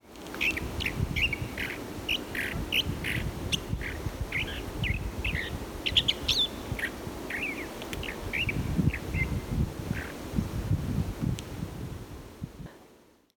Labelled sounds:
California Thrasher (Toxostoma redivivum)
- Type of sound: song
- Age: adult
- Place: Oso Flaco Lake, Nipomo, California, United States
- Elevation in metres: 0
- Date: 2019-09-27 11:31
- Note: natural vocalization from coastal scrub